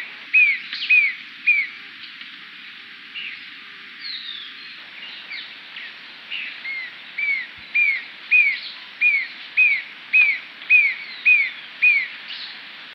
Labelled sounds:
Ihering's Antwren (Myrmotherula iheringi)
- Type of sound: song